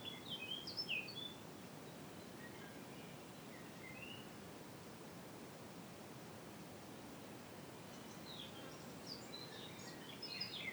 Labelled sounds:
Eurasian Blackcap (Sylvia atricapilla)